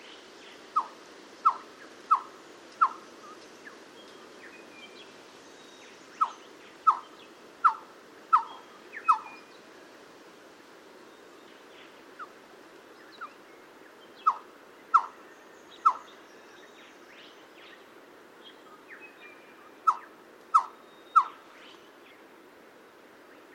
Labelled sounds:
Yellow-throated Honeyeater (Nesoptilotis flavicollis)